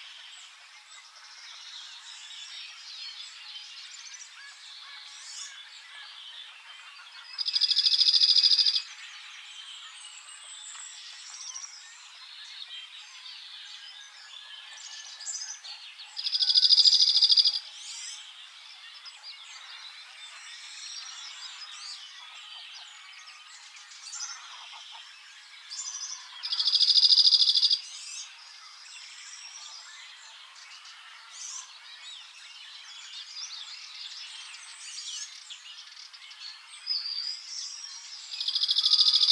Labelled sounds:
Cirl Bunting (Emberiza cirlus)
- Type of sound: song